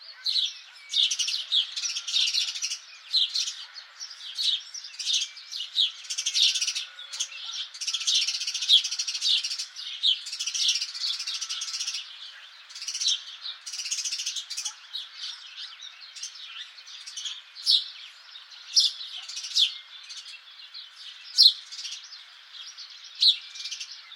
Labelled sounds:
Italian Sparrow (Passer italiae)